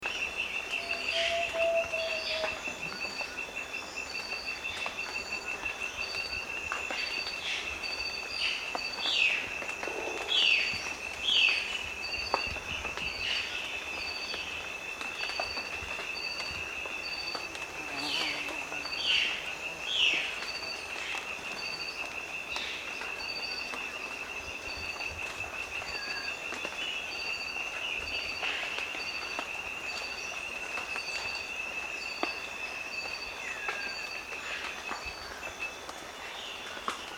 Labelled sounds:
Thrush-like Antpitta (Myrmothera campanisona)
- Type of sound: call, song
- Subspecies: minor
- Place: Rio Chandless - Parque Estadual Chandless, Manoel Urbano - Acre, Brazil
- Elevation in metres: 180
- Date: 2019-05-07 07:00